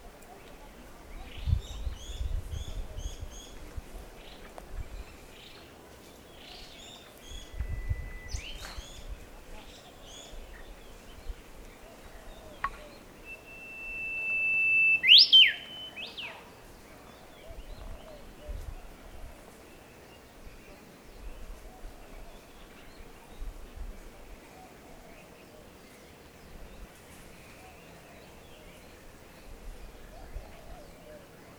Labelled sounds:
Brown-flanked Bush Warbler (Horornis fortipes)
- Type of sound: song